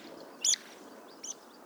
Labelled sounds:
Water Pipit (Anthus spinoletta)
- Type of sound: flight call
- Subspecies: coutellii
- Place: Meghri, Syunik Province, Armenia
- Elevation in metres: 650
- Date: 2015-05-15